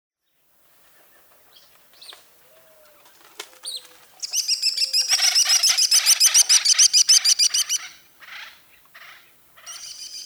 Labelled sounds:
American Kestrel (Falco sparverius)
- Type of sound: call, flight call
- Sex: female
- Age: adult, juvenile
- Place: Pamo Valley, Ramona, San Diego County, California, United States
- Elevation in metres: 300
- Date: 2021-07-21 07:30
- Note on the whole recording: Red-shouldered Hawk landed next to juvenile, quickly an adult female American Kestrel flew around juvenile's perch while calling and Red-shouldered Hawk flew away, adult soon landed near juvenile and both adult and juvenile continued calling